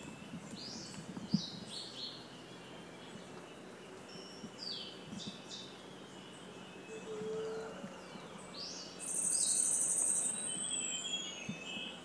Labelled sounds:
Yellow-faced Grassquit (Tiaris olivaceus)
- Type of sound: song